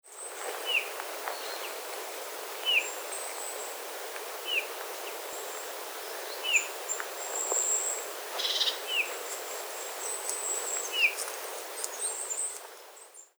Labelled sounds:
Eurasian Bullfinch (Pyrrhula pyrrhula)
- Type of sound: call
- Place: Naturpark Stromberg-Heuchelberg, Baden-Württemberg, Germany
- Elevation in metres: 380
- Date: 2014-10-17